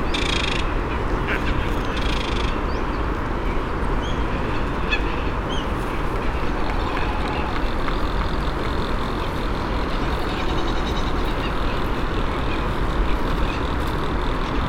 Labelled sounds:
Great Frigatebird (Fregata minor)